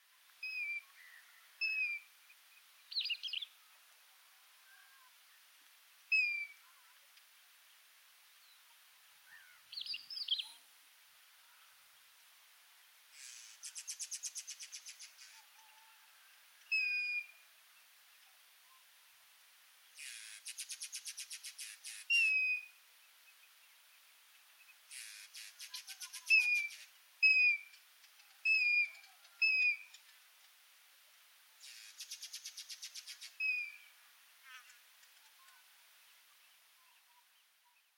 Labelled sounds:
African Grey Hornbill (Lophoceros nasutus)
- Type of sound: call
- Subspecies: nasutus
- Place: Langue de Barbarie NP, Saint-Louis, Senegal
- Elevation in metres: 0
- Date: 2015-12-24 17:30